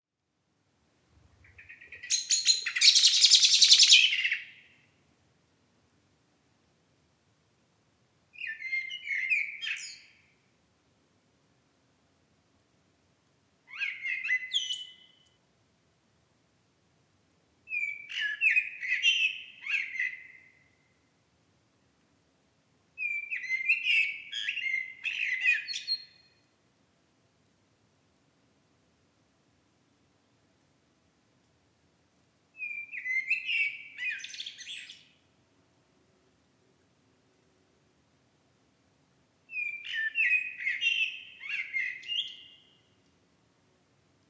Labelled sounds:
Common Blackbird (Turdus merula)
- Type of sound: song
- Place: Trysunda, Örnsköldsvik Municipality, Västernorrlands län, Sweden
- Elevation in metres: 0
- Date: 2023-06-26 18:00
- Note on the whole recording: SNR 64db (ISO/ITU)